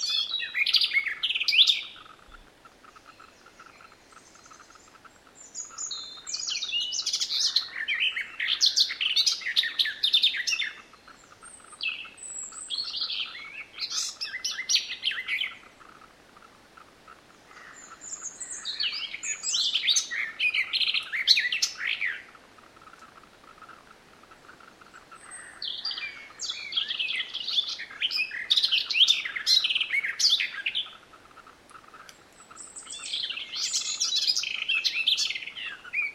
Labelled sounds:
Garden Warbler (Sylvia borin)
- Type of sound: song